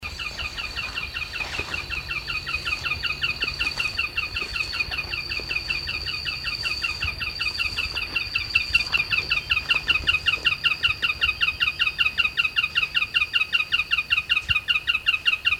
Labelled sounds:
El Oro Tapaculo (Scytalopus robbinsi)
- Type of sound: song
- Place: El Oro: Reserva Buenaventura 9 km WNW Piñas, Ecuador
- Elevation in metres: 950
- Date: 2013-03-20 07:00
- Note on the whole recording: Filmed as it hopped on the loudspeaker during playback (Francisco Sornoza). Humid forest undergrowth on a slope, not near a stream